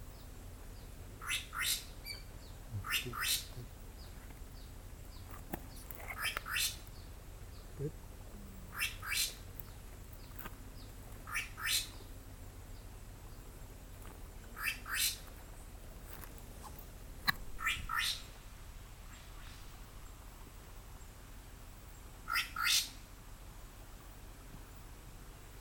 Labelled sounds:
Greater Racket-tailed Drongo (Dicrurus paradiseus)
- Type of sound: call